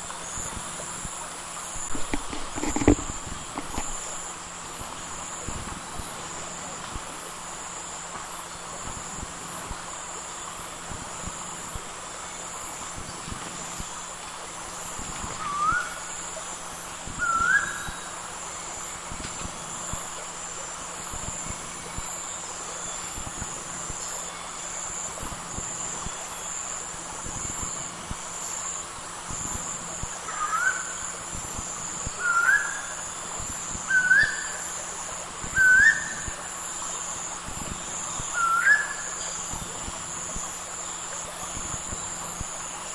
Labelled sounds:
Pacific Koel (Eudynamys orientalis)
- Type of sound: call